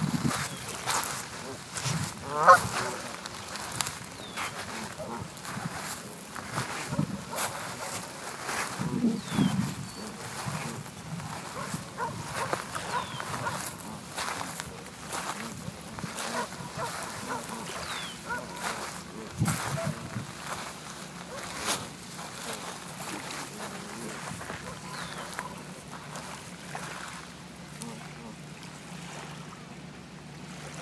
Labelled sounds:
Canada Goose (Branta canadensis)